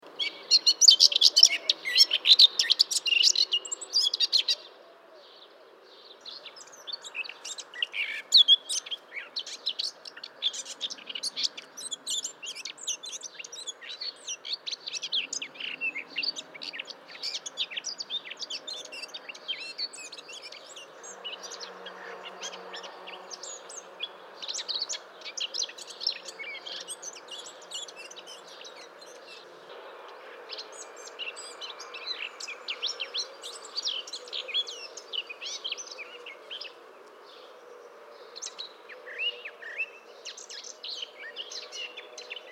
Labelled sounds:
Eurasian Blackcap (Sylvia atricapilla)
- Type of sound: song
- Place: Til-Châtel, Côte-d'Or, Bourgogne Franche-Comté, France
- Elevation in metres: 260
- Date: 2017-04-12 13:00